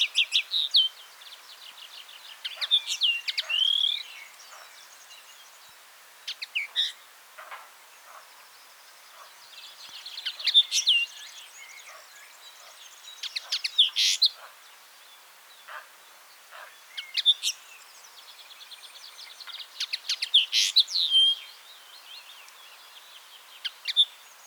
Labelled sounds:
Common Linnet (Linaria cannabina)
- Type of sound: song